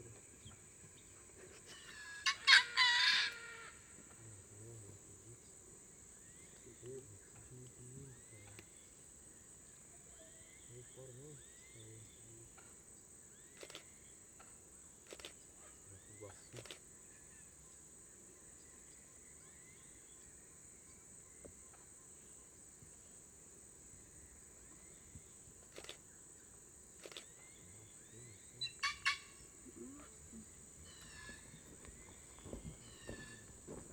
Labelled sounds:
Red-throated Caracara (Ibycter americanus)
- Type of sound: call, song
- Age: adult
- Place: Parque Nacional da Amazonia, Itaituba, State of Pará, Brazil
- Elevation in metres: 100
- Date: 2023-06-16 12:00